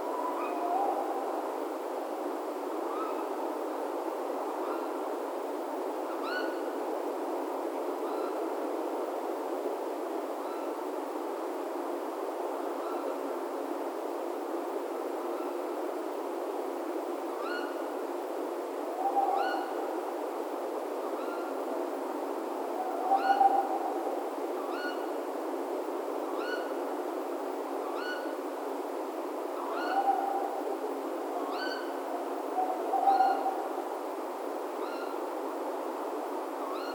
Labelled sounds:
Tawny Owl (Strix aluco)
- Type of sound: call